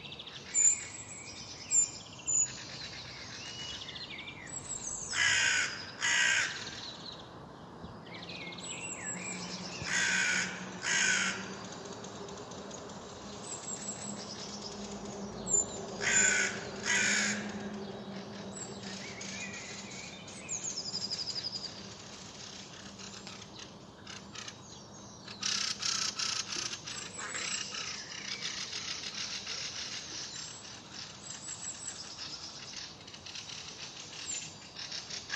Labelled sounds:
Hooded Crow (Corvus cornix)
- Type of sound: alarm call